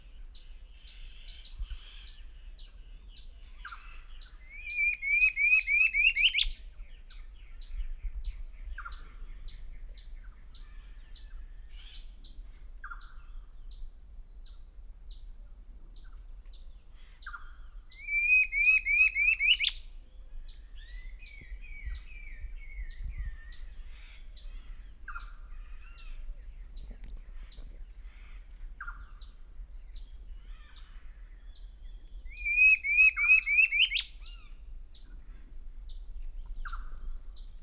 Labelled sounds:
Red-billed Scythebill (Campylorhamphus trochilirostris)
- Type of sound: song
- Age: adult
- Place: near entrance Missiones ), Cordillera, Santa Cruz Department, Bolivia
- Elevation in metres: 440
- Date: 2021-06-30 08:29